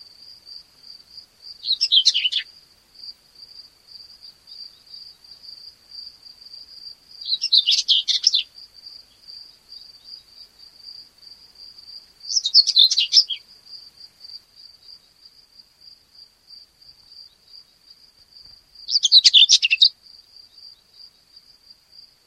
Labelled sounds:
Common Whitethroat (Curruca communis)
- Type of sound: song